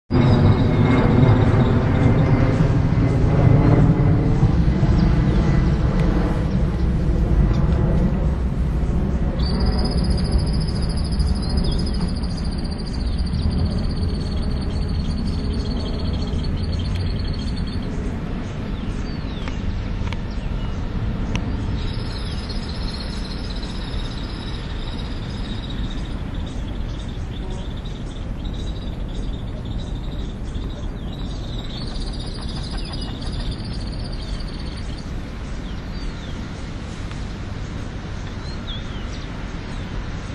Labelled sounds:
Bogota Rail (Rallus semiplumbeus)
- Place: Humedal de Tibanica, Bosa, Bogotá D.C., Colombia
- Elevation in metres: 2550
- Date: 2015-07-09 09:30